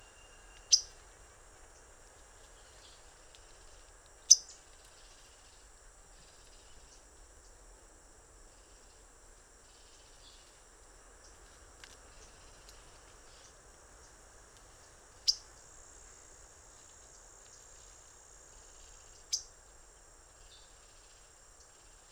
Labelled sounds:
Northern Waterthrush (Parkesia noveboracensis)
- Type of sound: call
- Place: Isla del Rey, Nayarit, San Blas, Nayarit, Mexico
- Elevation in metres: 10
- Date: 2019-02-01 10:30